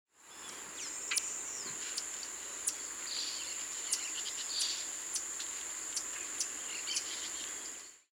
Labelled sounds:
Veraguan Mango (Anthracothorax veraguensis)
- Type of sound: call
- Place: Las Lajas, Panama
- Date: 2015-02-27 17:00